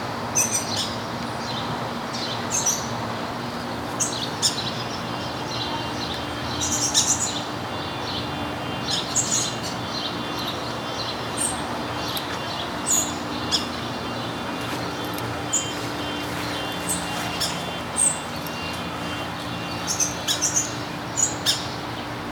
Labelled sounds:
Bronzed Cowbird (Molothrus aeneus)
- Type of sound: begging call